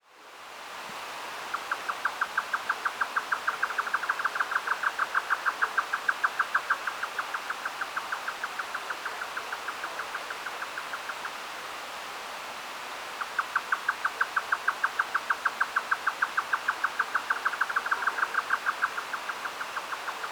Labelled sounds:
Grey Nightjar (Caprimulgus jotaka)
- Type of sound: song
- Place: Gongju, Chungcheongnam-do, South Korea
- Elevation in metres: 280
- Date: 2017-05-03 21:30